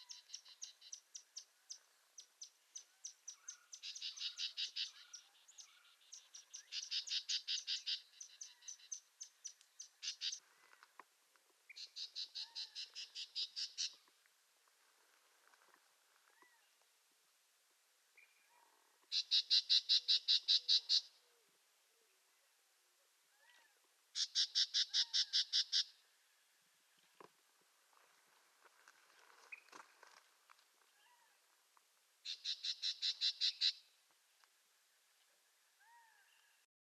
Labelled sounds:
Black-tailed Gnatcatcher (Polioptila melanura)